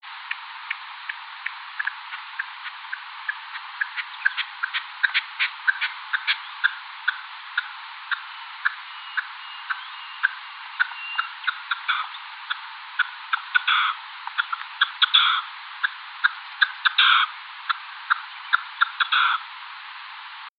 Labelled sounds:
Red-legged Partridge (Alectoris rufa)
- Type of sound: song
- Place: La Palme, Aude, Languedoc-Roussillon, France
- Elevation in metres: 20
- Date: 2013-06-07 08:00